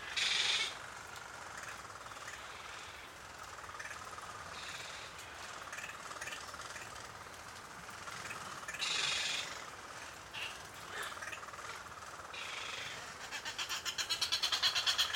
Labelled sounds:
Black Noddy (Anous minutus)
- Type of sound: call